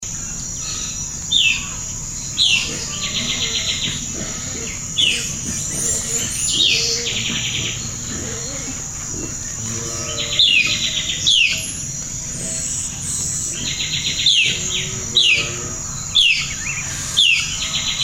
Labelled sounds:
Violaceous Jay (Cyanocorax violaceus)
- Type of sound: song
- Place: Trinidad, Casanare, Colombia
- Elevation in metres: 300
- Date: 2011-06-12 08:00